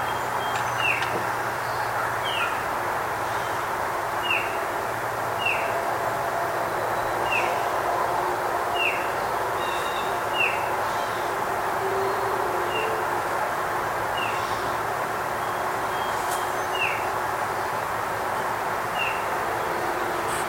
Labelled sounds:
Baltimore Oriole (Icterus galbula)
- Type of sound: song